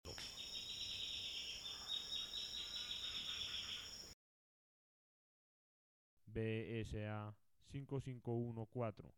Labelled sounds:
Black-chinned Antbird (Hypocnemoides melanopogon)
- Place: PNN Chiribiquete, cunaré- Amú, Colombia
- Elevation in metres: 350
- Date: 2001-01-02